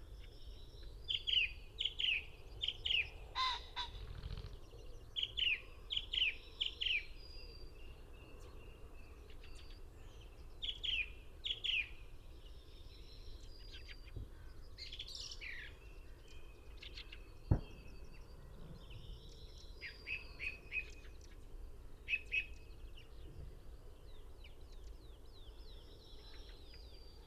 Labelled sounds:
Song Thrush (Turdus philomelos)
- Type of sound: song